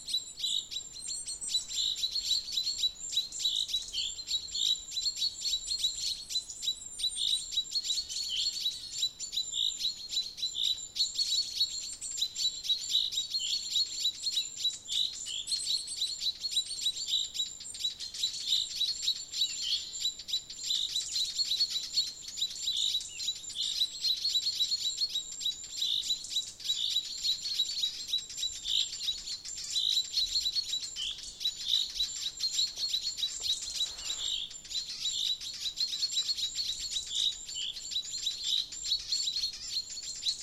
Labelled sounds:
Common Chaffinch (Fringilla coelebs)
- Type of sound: alarm call